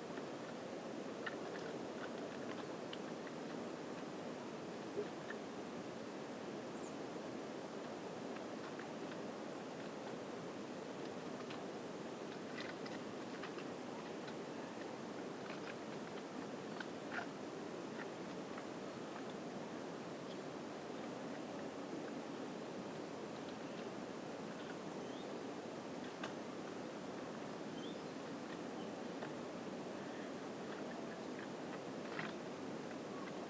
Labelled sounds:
Great Spotted Woodpecker (Dendrocopos major)